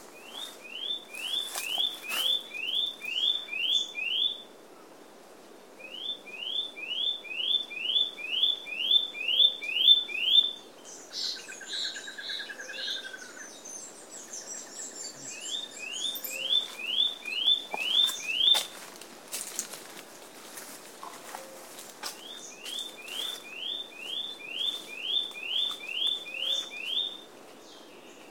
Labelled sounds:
Scrub Greenlet (Hylophilus flavipes)
- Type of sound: song
- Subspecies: xuthus
- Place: Isla Coiba, Panama
- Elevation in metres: 10
- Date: 2019-07-08 10:30